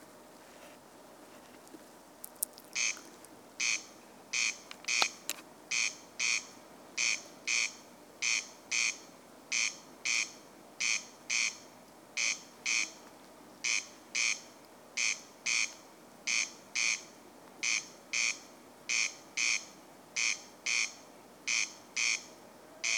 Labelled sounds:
Corn Crake (Crex crex)
- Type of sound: song
- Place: Årnestangen, Nordre Øyeren naturreservat (near Smestad), Rælingen, Viken, Norway
- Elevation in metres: 100
- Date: 2023-06-14 00:45